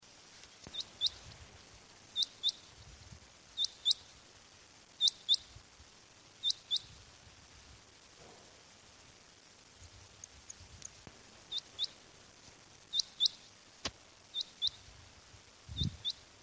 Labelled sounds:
Rain Quail (Coturnix coromandelica)
- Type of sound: call
- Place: Hessarghatta, Bengaluru, Karnataka, India
- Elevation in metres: 850
- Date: 2016-08-27 11:37
- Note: The beginning and end of the recording trimmed as there was a lot of ambient wind sound drowning the bird call. No editing otherwise